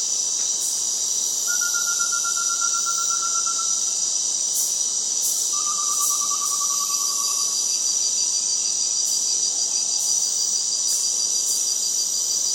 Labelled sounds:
Amazonian Pygmy Owl (Glaucidium hardyi)